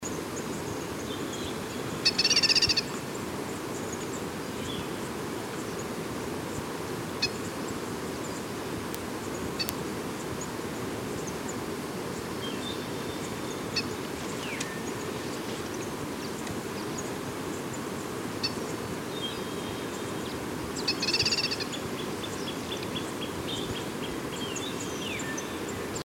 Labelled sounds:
Grass-green Tanager (Chlorornis riefferii)
- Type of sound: call, song
- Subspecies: riefferii
- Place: Napo: Cord. de los Guacamayos (1700-1800 m), Ecuador
- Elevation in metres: 1800
- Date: 1991-01-25